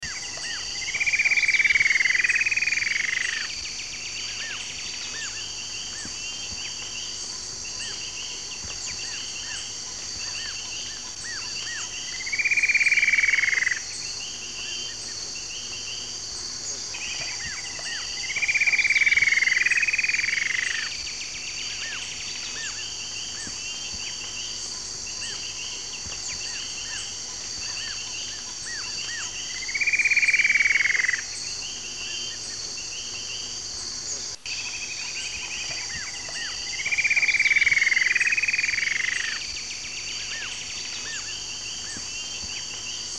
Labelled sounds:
Spot-backed Antwren (Herpsilochmus dorsimaculatus)
- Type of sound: song
- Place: ZF2 km 34, 80km north of Manaus, Brazil
- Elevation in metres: 110
- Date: 1996-11-16 10:00